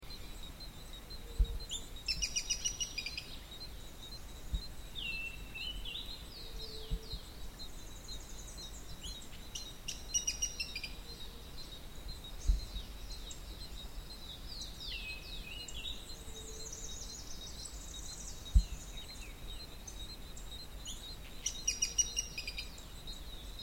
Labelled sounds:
Brown-breasted Bamboo Tyrant (Hemitriccus obsoletus)
- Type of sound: call, song
- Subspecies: zimmeri
- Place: Caratuva, Parque Nacional das Araucárias, Ponte Serrada, Santa Catarina, Brazil
- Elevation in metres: 1000
- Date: 2008-10-18